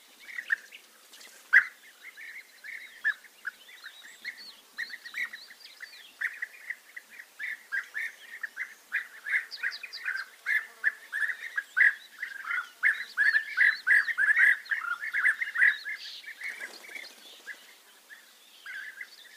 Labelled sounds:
European Bee-eater (Merops apiaster)